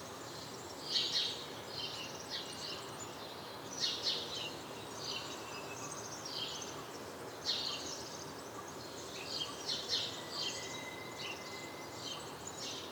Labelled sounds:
European Serin (Serinus serinus)
- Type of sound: song